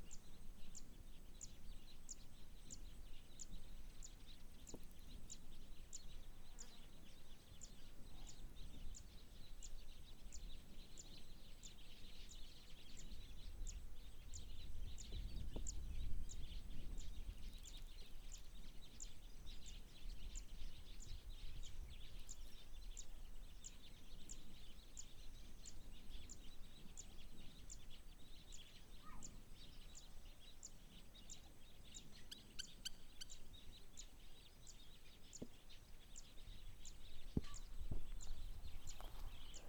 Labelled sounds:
Zitting Cisticola (Cisticola juncidis)
- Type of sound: song